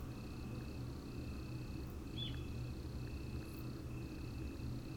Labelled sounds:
Little Ringed Plover (Charadrius dubius)
- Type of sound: nocturnal flight call
- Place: Saint-Junien, Haute-Vienne, Nouvelle-Aquitaine, France
- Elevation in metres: 220
- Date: 2022-08-14 23:50
- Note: Maybe a Charadrius dubius ? Thank you for your help